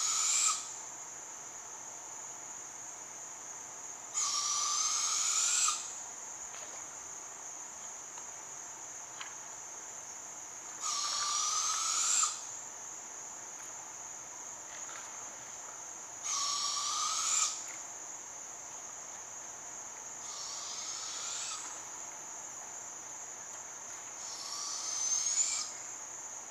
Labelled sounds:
Barred Owl (Strix varia)
- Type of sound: begging call